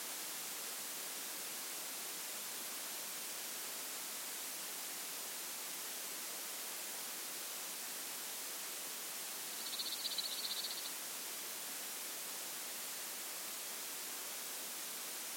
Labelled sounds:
Cirl Bunting (Emberiza cirlus)
- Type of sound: song